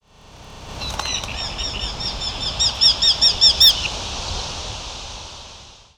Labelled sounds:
Eurasian Hobby (Falco subbuteo)
- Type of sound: call
- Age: adult
- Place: Iseo, Provincia di Brescia, Lombardia, Italy
- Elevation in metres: 190
- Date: 2021-05-29 05:56